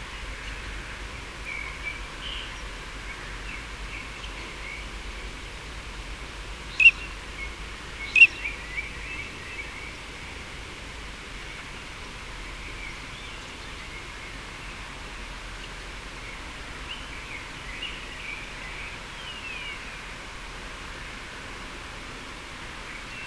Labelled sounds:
Eurasian Teal (Anas crecca)
- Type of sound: song